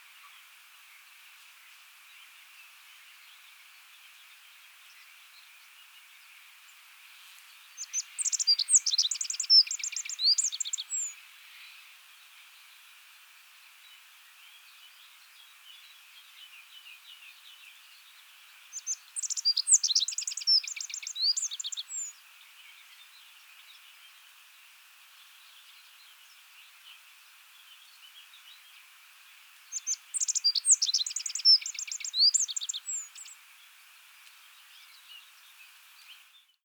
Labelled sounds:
Rock Bunting (Emberiza cia)
- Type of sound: song